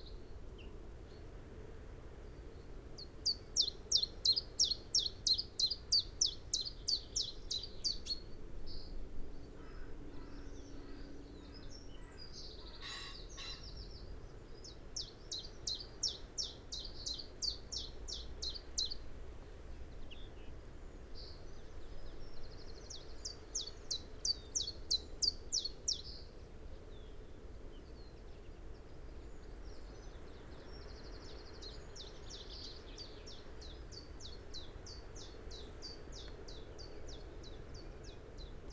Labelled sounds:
Common Chiffchaff (Phylloscopus collybita)
- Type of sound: song